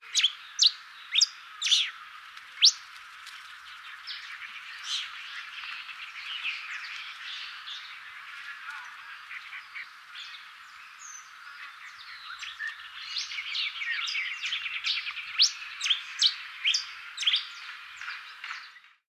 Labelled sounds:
Cinereous Finch (Piezorina cinerea)
- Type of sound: song
- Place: Bosque Pomac, Lambayeque, Peru
- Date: 2007-12-24 09:15
- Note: ID certainty 100%. (Archiv. tape 521 side A track 6 seq. A)